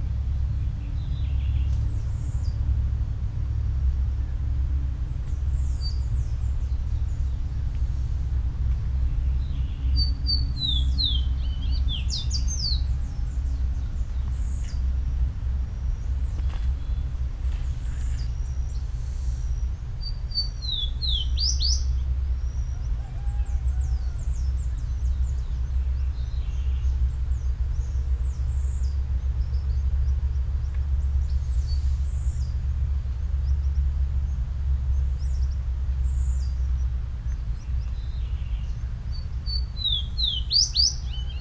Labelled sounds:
Ruddy-breasted Seedeater (Sporophila minuta)
- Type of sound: song